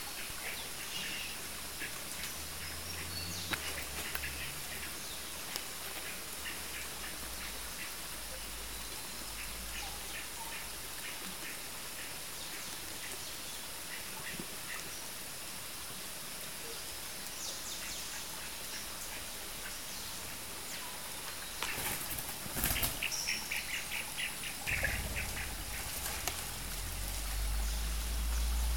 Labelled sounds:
Malayan Partridge (Arborophila campbelli)
- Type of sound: call, feeding calls
- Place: Fraser's Hill, Pahang, Malaysia
- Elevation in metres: 1300
- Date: 2018-06-10 08:30